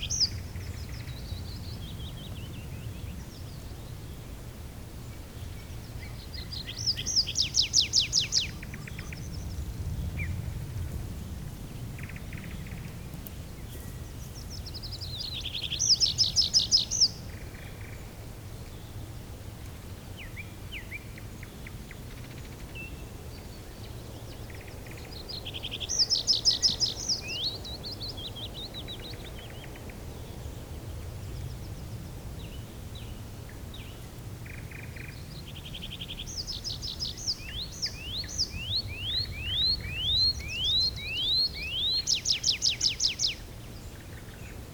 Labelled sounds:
Tree Pipit (Anthus trivialis)
- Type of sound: song